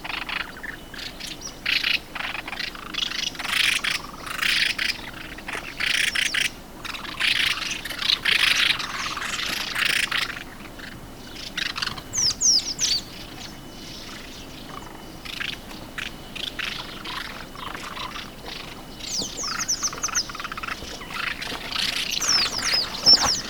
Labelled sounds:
Siberian House Martin (Delichon lagopodum)
- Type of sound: flight call